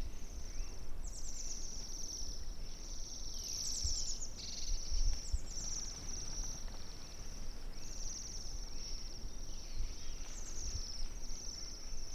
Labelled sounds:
Bohemian Waxwing (Bombycilla garrulus)
- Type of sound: call